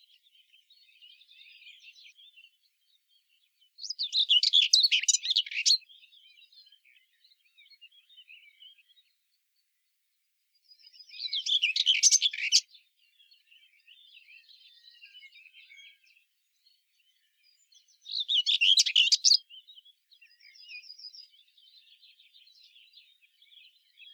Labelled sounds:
Common Whitethroat (Curruca communis)
- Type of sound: song